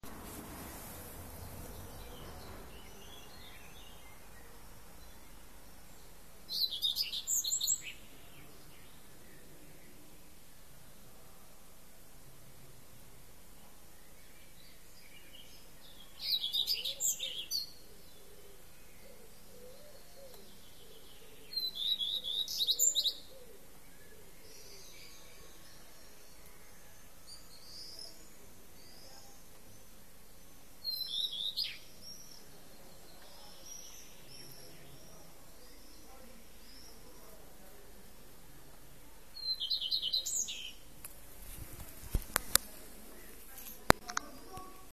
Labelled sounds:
Common Redstart (Phoenicurus phoenicurus)
- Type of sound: song
- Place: Provins, Seine-et-Marne, Île-de-France, France
- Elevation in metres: 90
- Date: 2016-08-07 21:45
- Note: The bird was singing on a roof top. Urban area